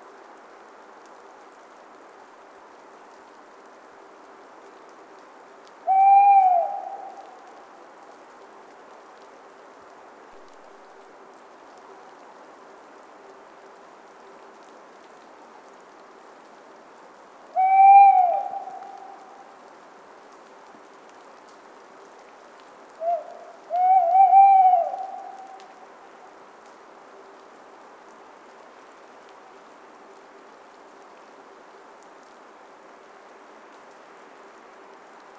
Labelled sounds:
Tawny Owl (Strix aluco)
- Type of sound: song